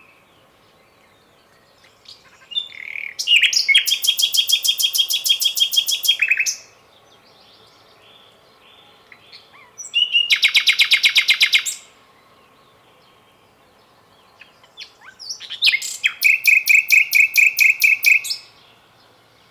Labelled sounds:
Common Nightingale (Luscinia megarhynchos)
- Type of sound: song